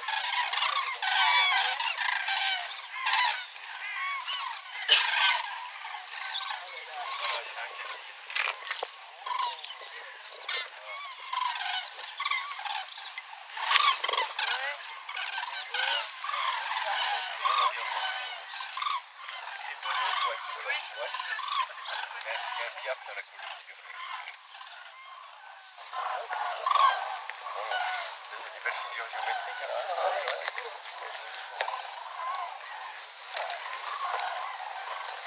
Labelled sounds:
Common Crane (Grus grus)
- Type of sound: flight call